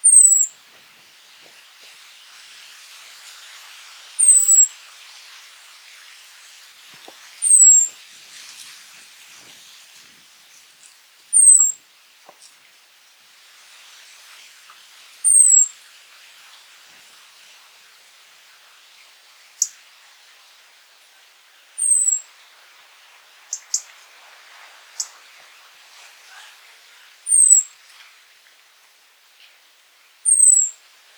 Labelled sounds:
European Robin (Erithacus rubecula)